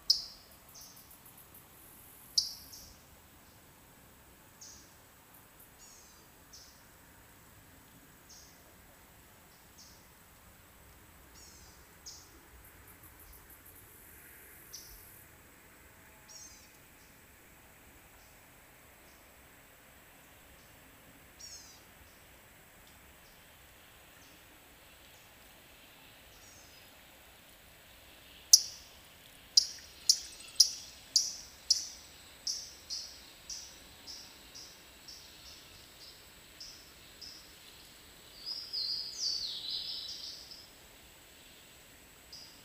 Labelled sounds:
Louisiana Waterthrush (Parkesia motacilla)